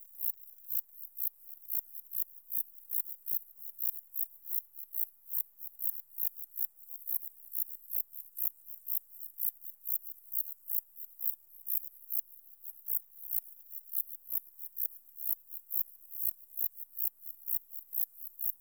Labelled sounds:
Basque Bush-cricket (Zeuneriana abbreviata)
- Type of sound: calling song
- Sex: male
- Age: adult
- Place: (Pyrénées Atlantiques) Buzy, Tourbiere d’ Ourte et Serruse, 24VII2021 loc 1, France
- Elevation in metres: 368
- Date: 2021-07-24 14:45